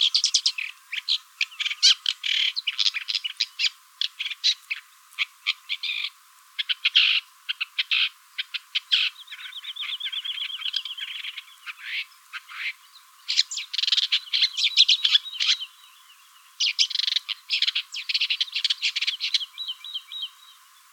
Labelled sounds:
Woodchat Shrike (Lanius senator)
- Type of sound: song